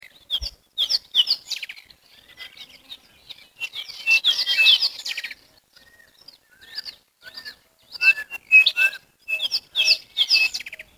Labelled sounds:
Rattling Cisticola (Cisticola chiniana)
- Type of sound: call
- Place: Mkhuze Game Reserve, Kwazulu-Natal, South Africa
- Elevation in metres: 120
- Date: 2019-01-02 06:20